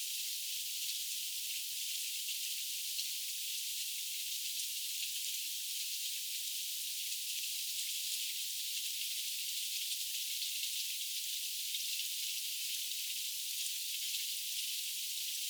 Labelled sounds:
Black Siskin (Spinus atratus)